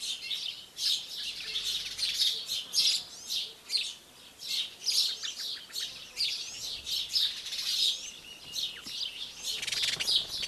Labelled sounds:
House Sparrow (Passer domesticus)